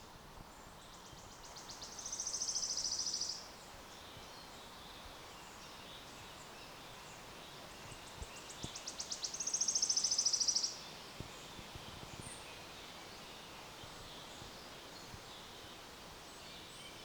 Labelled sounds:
Wood Warbler (Phylloscopus sibilatrix)
- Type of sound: song
- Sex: male
- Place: Gmina Mońki (near Mońki), Powiat moniecki, Podlaskie, Poland
- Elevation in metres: 180
- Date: 2022-05-22 05:30